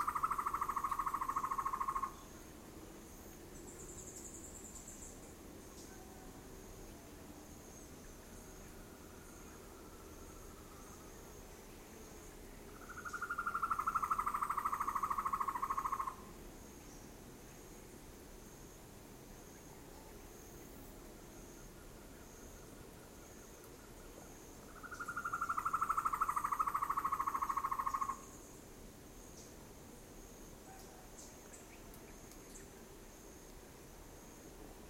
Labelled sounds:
Masked Antpitta (Hylopezus auricularis)
- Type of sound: song